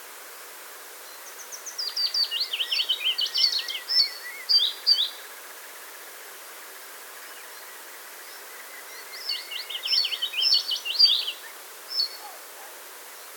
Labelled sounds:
Willow Warbler (Phylloscopus trochilus)
- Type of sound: song